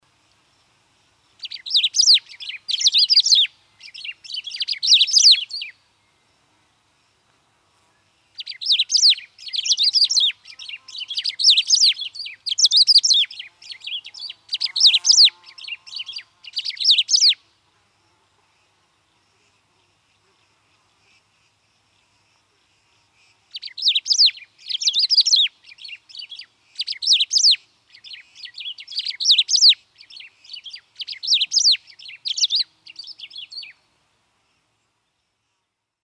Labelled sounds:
Black-throated Saltator (Saltatricula atricollis)
- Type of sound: song
- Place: Chapada dos Guimarães. Road to Água Fria., Brazil
- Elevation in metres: 400
- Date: 2000-08-31 08:12
- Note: Cerrado. Two birds on top of tree